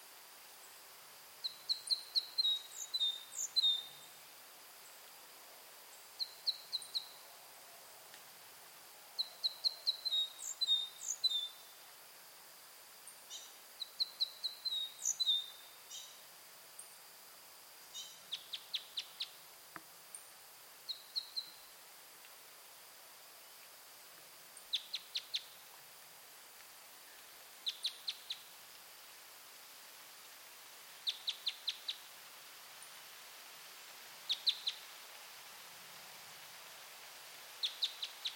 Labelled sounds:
Red Crossbill (Loxia curvirostra)